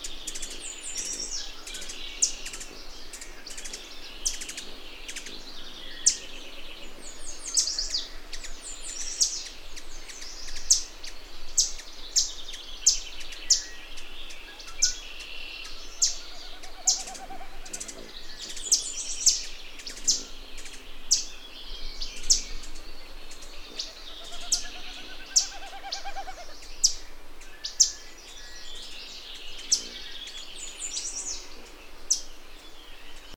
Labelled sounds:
Ruby-throated Hummingbird (Archilochus colubris)
- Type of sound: call